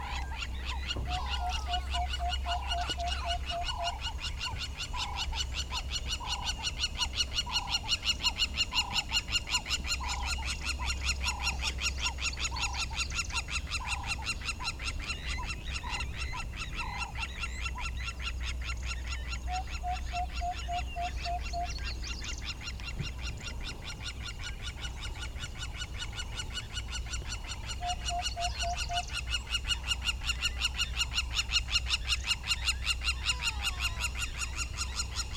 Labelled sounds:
Acacia Pied Barbet (Tricholaema leucomelas)
- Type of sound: call
- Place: Maruleng (near Mica), Mopani, Limpopo, South Africa
- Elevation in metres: 420
- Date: 2022-10-03 06:30